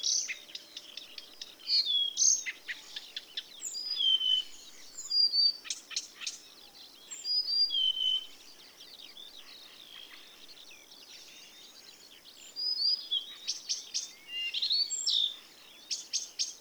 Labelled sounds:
Blyth's Reed Warbler (Acrocephalus dumetorum)